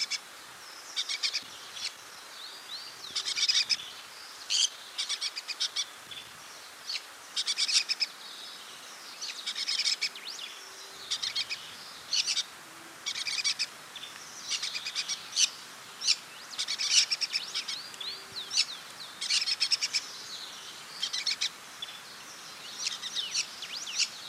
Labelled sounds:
Green-cheeked Parakeet (Pyrrhura molinae)